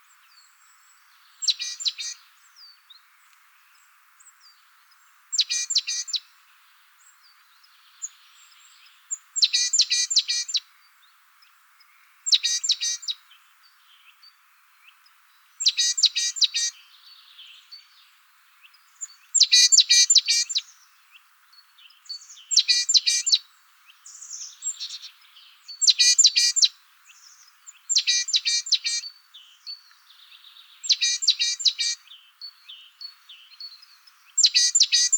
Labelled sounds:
Great Tit (Parus major)
- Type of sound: call